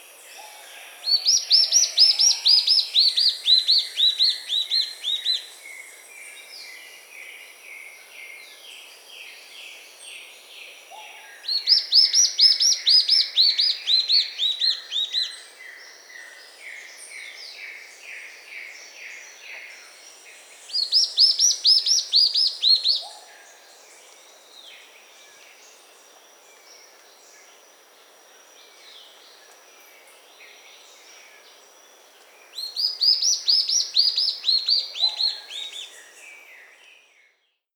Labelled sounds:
Spot-backed Antbird (Hylophylax naevius)
- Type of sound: song
- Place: Reserva Natural La Isla Escondida, Orito, Putumayo, Colombia
- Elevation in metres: 850
- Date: 2018-12-28 06:30
- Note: same ind. as XC449209